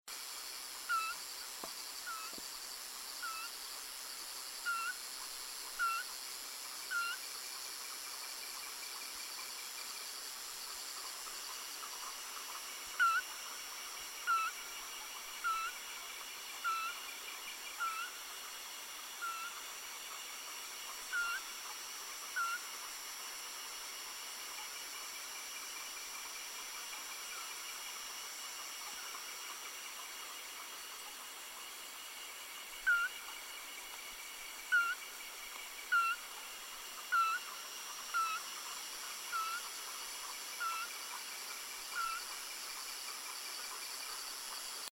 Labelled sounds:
Short-tailed Nighthawk (Lurocalis semitorquatus)
- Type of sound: song
- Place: Salseiro, Vidal Ramos, Santa Catarina, Brazil
- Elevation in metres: 440
- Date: 2009-10-30